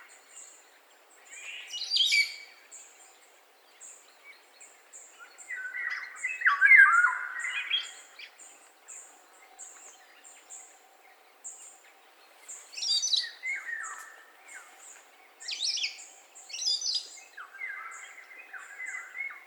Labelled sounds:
Eurasian Golden Oriole (Oriolus oriolus)